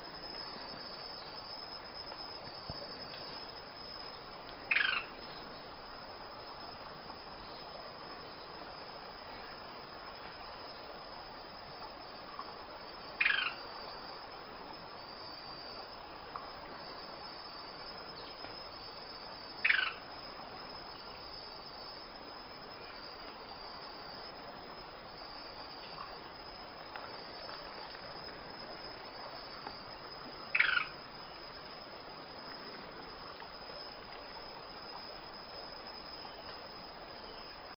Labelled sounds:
Rusty-fronted Tody-Flycatcher (Poecilotriccus latirostris)
- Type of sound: song